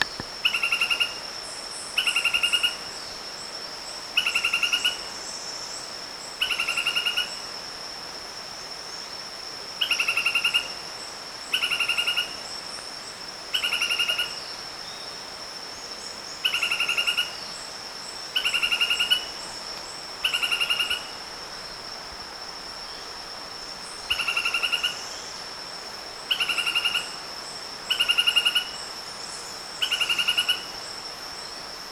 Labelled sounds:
White-crowned Tapaculo (Scytalopus atratus)
- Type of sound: song
- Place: Wild Sumaco, Napo, Ecuador
- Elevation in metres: 1500
- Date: 2021-09-13 16:30